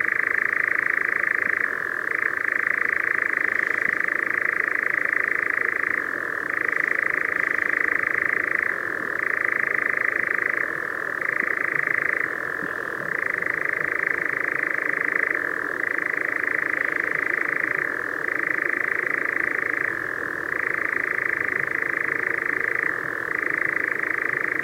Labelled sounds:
European Nightjar (Caprimulgus europaeus)